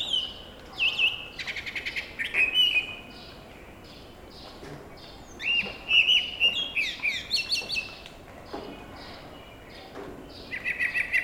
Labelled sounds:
Chinese Blackbird (Turdus mandarinus)
- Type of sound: song